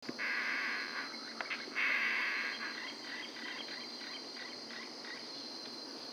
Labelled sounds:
Mato Grosso Antbird (Cercomacra melanaria)
- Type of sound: call
- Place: Aquidauana, Aquidauana, Mato Grosso do Sul, Brazil
- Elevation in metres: 160
- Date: 2021-04-26 06:30